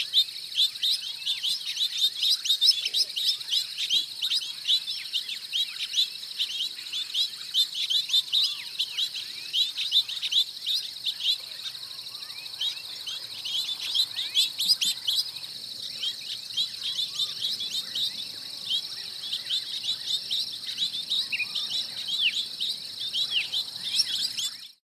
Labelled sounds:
Rufous-throated Honeyeater (Conopophila rufogularis)
- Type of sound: song